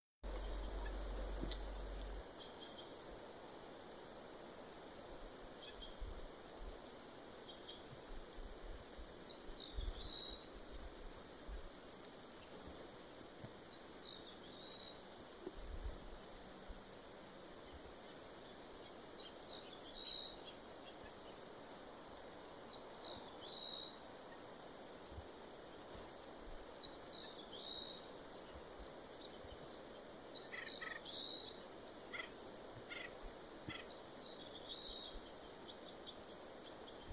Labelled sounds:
Red Crossbill (Loxia curvirostra)
- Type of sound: call, song
- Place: Silver City, Grant County, New Mexico, United States
- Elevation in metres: 2100
- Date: 2016-01-09 11:30
- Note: Red Crossbill starts out calling, but then changes to singing. Recording amplified and noise reduced